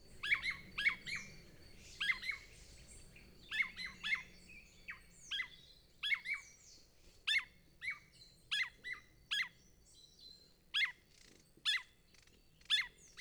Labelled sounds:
Blue Manakin (Chiroxiphia caudata)
- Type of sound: call, song
- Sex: male
- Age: adult
- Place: RPPN Serra Bonita, Camacan-BA, Bahia, Brazil
- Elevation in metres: 800
- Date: 2021-07-07 11:00